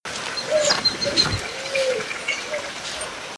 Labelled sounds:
Bat Falcon (Falco rufigularis)
- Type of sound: flight call, song
- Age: adult
- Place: Setor Samambaia, mata seca, perto da UFG-Agronomia, Goiânia-Goiás, Brazil
- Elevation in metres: 750
- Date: 2021-02-13 17:28
- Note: Ave voando muito alto e infelizmente a Pomba asa branca mascarou o pouco que foi gravado